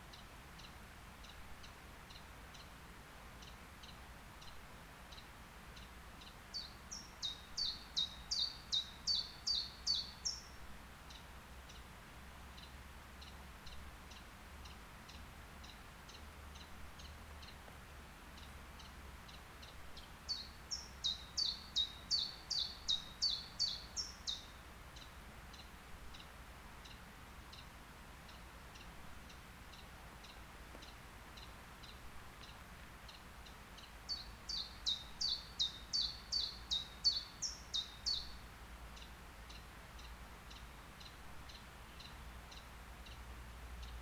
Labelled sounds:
Common Chiffchaff (Phylloscopus collybita)